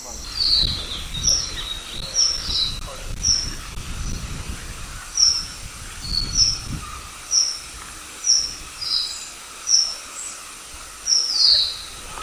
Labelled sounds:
Sulawesi Myna (Basilornis celebensis)
- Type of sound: call